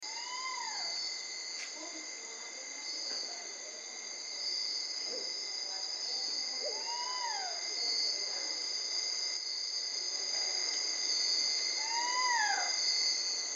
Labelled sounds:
Mottled Owl (Strix virgata)
- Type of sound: call
- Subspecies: virgata
- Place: Altos del Torreon, Altos de Cerro Azul, Eastern Panama, Panama
- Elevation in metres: 800
- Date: 2020-12-07 19:00
- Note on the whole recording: At least two individuals, one hooting, the other wailing. In foothill forest